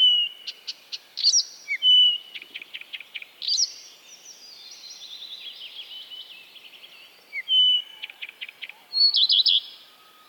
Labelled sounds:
Blyth's Reed Warbler (Acrocephalus dumetorum)
- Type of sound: song